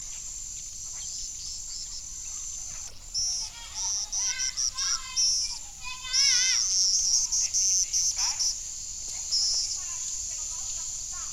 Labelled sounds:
Neotropical Palm Swift (Tachornis squamata)
- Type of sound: call
- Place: Alta Floresta area, Mato Grosso, Brazil
- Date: 2005-07-26 16:00
- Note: ID certainty 100%. (Archiv. tape 376 side A track 22 seq. A)